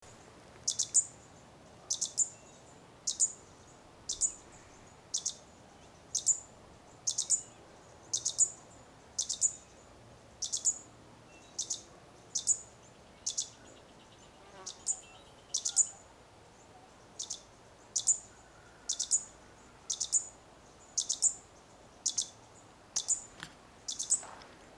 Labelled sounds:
Lesser Violetear (Colibri cyanotus)
- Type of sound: song
- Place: Mirador Cerro Verde, Santa Elena, Colombia
- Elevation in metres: 2700
- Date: 2017-10-24 09:00